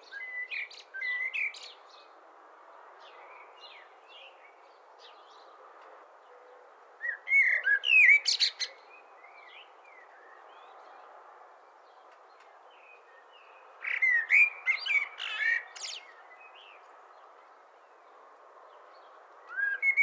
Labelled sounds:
Common Blackbird (Turdus merula)
- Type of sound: song